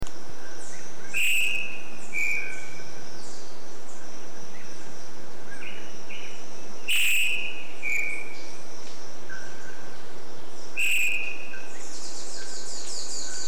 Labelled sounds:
Brown Tinamou (Crypturellus obsoletus)
- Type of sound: Song
- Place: Reserva Ecológica de Guapiaçu, RJ, Brazil
- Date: 2006-09-27 11:45